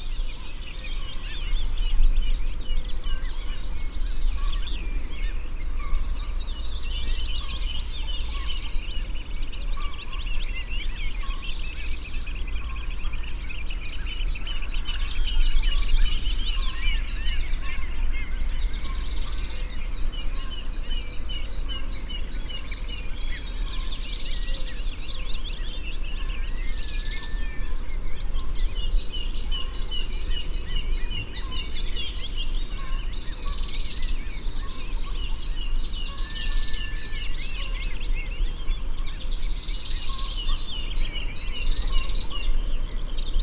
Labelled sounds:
Common Sandpiper (Actitis hypoleucos)